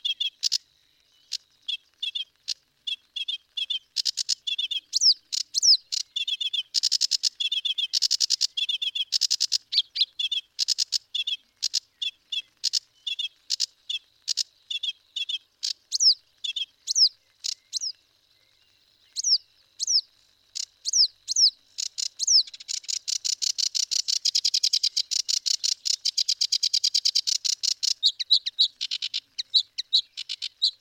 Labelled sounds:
Sedge Warbler (Acrocephalus schoenobaenus)
- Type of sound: song